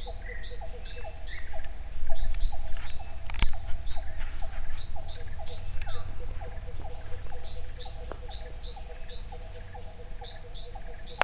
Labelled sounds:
Yellow-rumped Flowerpecker (Prionochilus xanthopygius)
- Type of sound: masl approx call